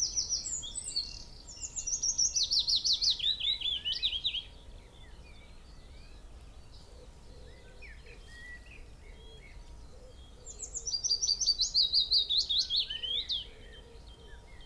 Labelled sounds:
Willow Warbler (Phylloscopus trochilus)
- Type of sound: song